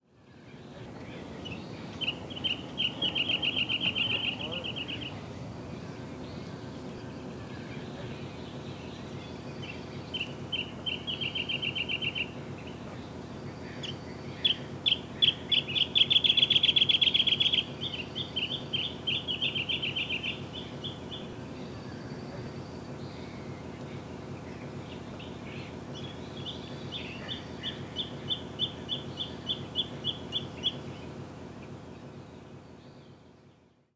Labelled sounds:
Wrentit (Chamaea fasciata)
- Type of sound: song
- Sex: male
- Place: Santa Barbara, California, Botanical Gardens, United States
- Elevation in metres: 220
- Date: 2018-04-23 9:15
- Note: Two males singing